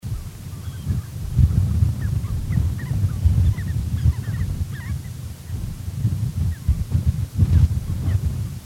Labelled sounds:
Red Knot (Calidris canutus)
- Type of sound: flight call
- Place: Tipperne, Denmark
- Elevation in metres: 0
- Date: 1982-07-26